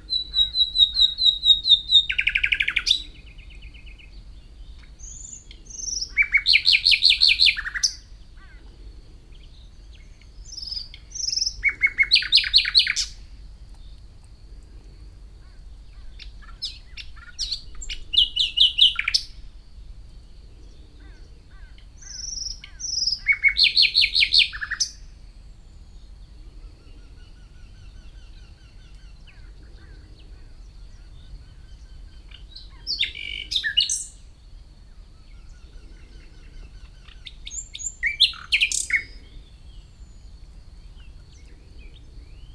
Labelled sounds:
Common Nightingale (Luscinia megarhynchos)
- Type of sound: song